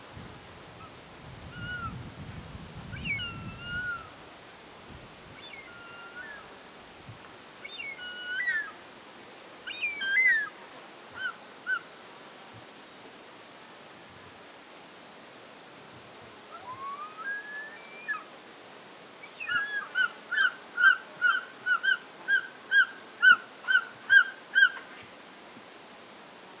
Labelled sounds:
Short-toed Snake Eagle (Circaetus gallicus)
- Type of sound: call, flight call
- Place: Hoya de Huesca/Plana de Uesca (near Agüero), Huesca, Aragón, Spain
- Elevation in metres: 650
- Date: 2020-09-07 14:00